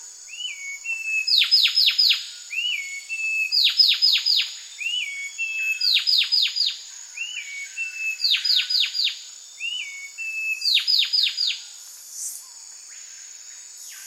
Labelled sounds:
Coraya Wren (Pheugopedius coraya)
- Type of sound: song
- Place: Alto Japurá, margem esquerda., Brazil
- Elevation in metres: 120
- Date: 2014-09-17 07:30